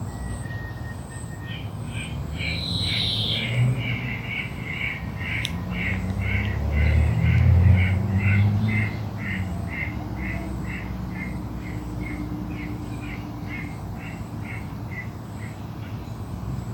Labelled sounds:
Chestnut Rail (Eulabeornis castaneoventris)
- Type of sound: call
- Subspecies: castaneoventris
- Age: adult
- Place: Charles Darwin University, Darwin Municipality, Northern Territory, Australia
- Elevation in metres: 10
- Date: 2021-04-23 07:42
- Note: calling in the distance; signal modified to reduce interferrence